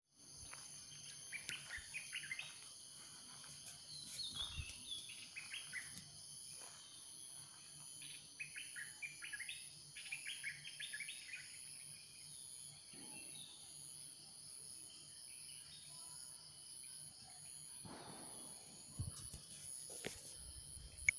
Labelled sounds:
Olive-winged Bulbul (Pycnonotus plumosus)
- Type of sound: call, drumming, song
- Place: Alor Gajah, Melaka, Malaysia
- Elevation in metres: 70
- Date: 2017-06-26 07:00